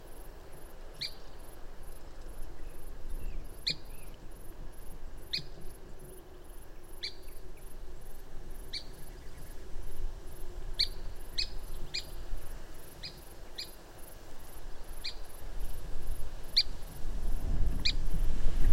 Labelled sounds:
Couch's Kingbird (Tyrannus couchii)
- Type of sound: call
- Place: General Bravo, Nuevo León, Mexico
- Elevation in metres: 260
- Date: 2017-07-18 20:30
- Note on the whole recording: wildtronics mono amplified DR05 noise with parabole